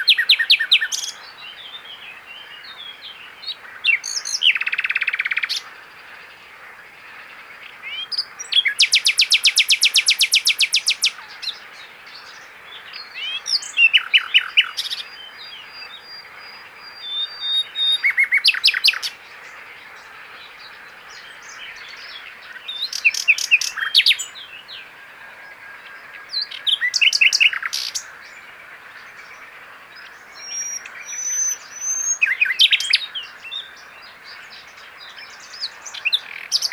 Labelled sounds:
Common Nightingale (Luscinia megarhynchos)
- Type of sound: song